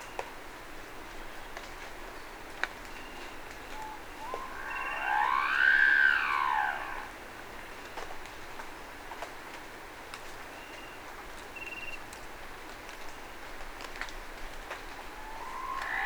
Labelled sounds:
Wattled Guan (Aburria aburri)
- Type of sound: song